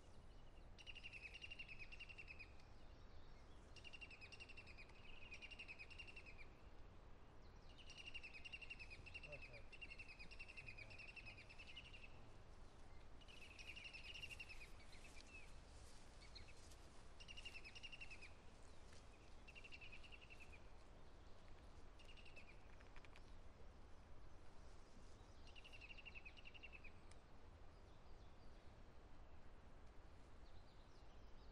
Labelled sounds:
Collared Grosbeak (Mycerobas affinis)
- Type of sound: call